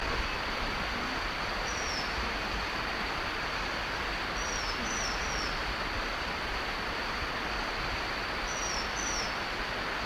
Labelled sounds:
Cinnamon-chested Flycatcher (Ficedula buruensis)
- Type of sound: call
- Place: Seram: Manusela NP, Indonesia
- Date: 1999-03-14
- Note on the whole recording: Previously published on AVoCet as AV5116. Certainty: slightly less than 100%. ID determined by: not specifically indicated; recordist normally sees birds recorded and indicates if any question; does not closely match FRL cuts from Buru. GPS: estimate from Google Earth. Habitat: in primary forest. narration sounds slow